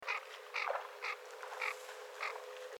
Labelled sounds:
Common Goldeneye (Bucephala clangula)
- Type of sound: flight call
- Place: Near Shapsha, Khanty-Mansiskiy Autonomous Okrug, Russia, Russian Federation
- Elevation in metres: 50
- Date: 2009-06-14 19:09
- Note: Female, bird seen